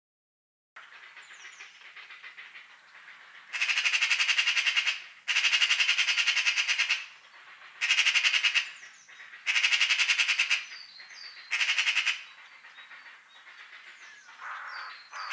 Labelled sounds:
Eurasian Magpie (Pica pica)
- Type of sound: alarm call
- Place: Grünsink, near Hofstetten, Landsberg am Lech, Oberbayern, Bayern, Germany
- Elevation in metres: 650
- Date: 2019-05-07 09:37